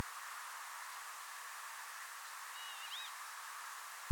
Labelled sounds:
Northern Lapwing (Vanellus vanellus)
- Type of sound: flight call
- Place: Maarn, Utrechtse Heuvelrug, Utrecht, Netherlands
- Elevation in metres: 10
- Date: 2018-06-26 01:30